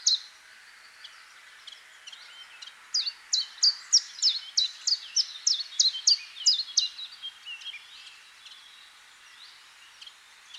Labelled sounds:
Common Chiffchaff (Phylloscopus collybita)
- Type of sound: song